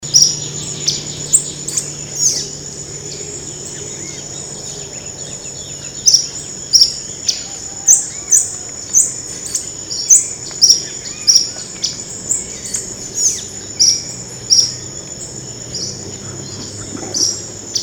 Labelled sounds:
Scaly-breasted Hummingbird (Phaeochroa cuvierii)
- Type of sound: song
- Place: La Guaria, Sarapiqui, Heredia, Costa Rica
- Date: 2011-08-13 5:30